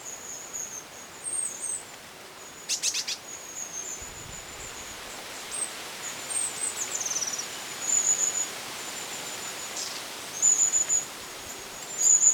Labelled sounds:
Long-tailed Tit (Aegithalos caudatus)
- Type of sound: call